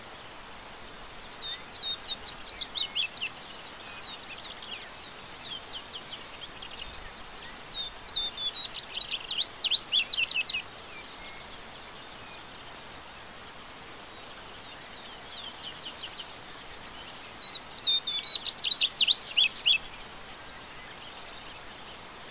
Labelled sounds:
Tropeiro Seedeater (Sporophila beltoni)
- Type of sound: song
- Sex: male
- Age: juvenile
- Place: Bom Jesus, Rio Grande do Sul, Brazil
- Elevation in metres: 900
- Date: 2023-01-16 09:58